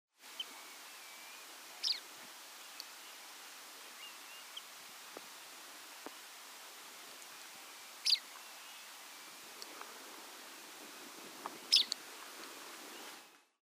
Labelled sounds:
Tawny Pipit (Anthus campestris)
- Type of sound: call
- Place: Barr al Hikman, Oman
- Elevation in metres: 0
- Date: 2012-11-09 07:30